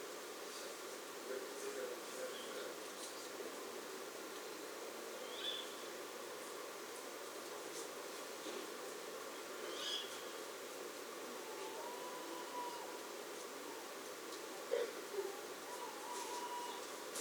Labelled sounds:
Tawny Owl (Strix aluco)
- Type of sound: alarm call, song
- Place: Montpellier, Hérault, Languedoc-Roussillon, France
- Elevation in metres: 50
- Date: 2020-03-21 21:12